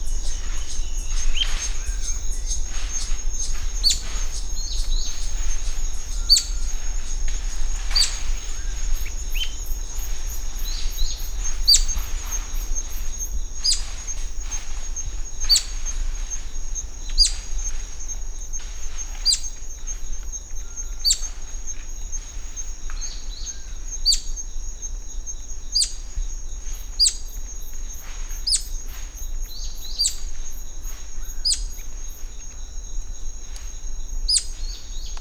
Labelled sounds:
Ferruginous Antbird (Drymophila ferruginea)
- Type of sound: call
- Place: Bandeira, Minas Gerais, Brazil
- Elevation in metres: 400
- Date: 2016-09-19 18:00